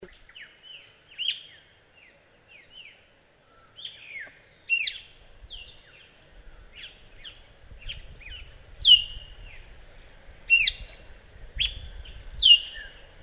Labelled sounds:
Australasian Figbird (Sphecotheres vieilloti)
- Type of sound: call
- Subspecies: salvadorii
- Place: Varirata National Park, Central Province, Papua New Guinea
- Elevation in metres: 850
- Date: 2007-06-19 16:54
- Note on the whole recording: A flock of six or so birds, before going to roost